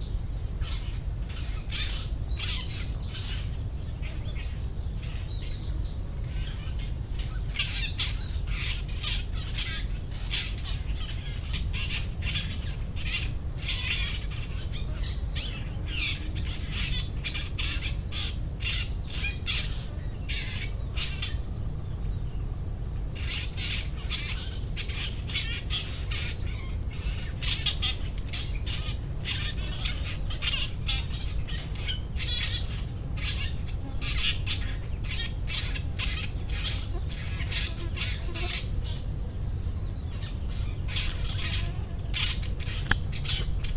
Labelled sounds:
Black Drongo (Dicrurus macrocercus)
- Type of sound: song